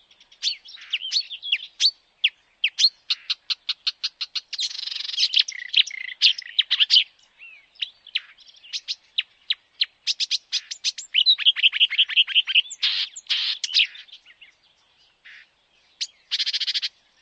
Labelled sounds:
Marsh Warbler (Acrocephalus palustris)